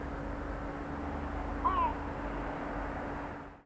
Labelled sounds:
Eurasian Bittern (Botaurus stellaris)
- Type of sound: flight call, nocturnal flight call
- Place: Mecklenburg-Vorpommern (near Greifswald), Mecklenburg-Vorpommern, Germany
- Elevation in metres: 0
- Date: 2018-03-25 20:30